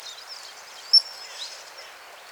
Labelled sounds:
Common Kingfisher (Alcedo atthis)
- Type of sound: call
- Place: Alter Flugplatz in Frankfurt-Bonames (near Frankfurt am Main), Darmstadt, Hessen, Germany
- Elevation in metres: 100
- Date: 2021-03-26 10:00